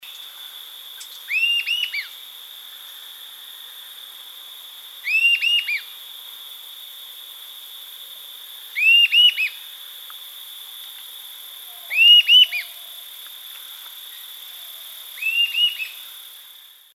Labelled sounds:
Sibilant Sirystes (Sirystes sibilator)
- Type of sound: song
- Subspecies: sibilator
- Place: Lençóis, BA. Capitinga, Brazil
- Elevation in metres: 550
- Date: 2001-11-19 15:50
- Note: Low secondary humid forest